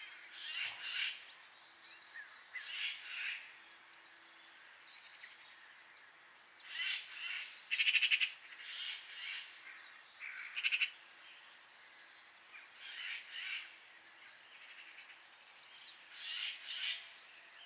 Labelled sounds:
Eurasian Magpie (Pica pica)
- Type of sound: alarm call